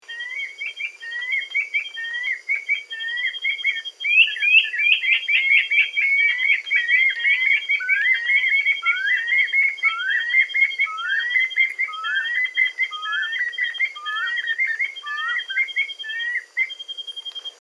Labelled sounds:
Brown-banded Puffbird (Notharchus ordii)
- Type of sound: duet, song
- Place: Cristalino Jungle Lodge, MT, Brazil
- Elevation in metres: 250
- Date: 2009-10-17 17:00